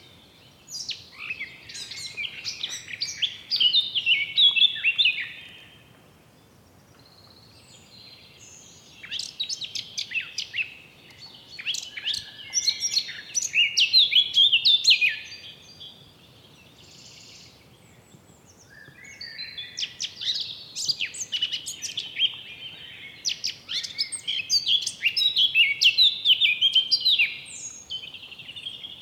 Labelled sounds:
Eurasian Blackcap (Sylvia atricapilla)
- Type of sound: song
- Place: Arrondissement de Poitiers (near Béruges), Vienne, Nouvelle-Aquitaine, France
- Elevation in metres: 130
- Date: 2021-04-18 11:30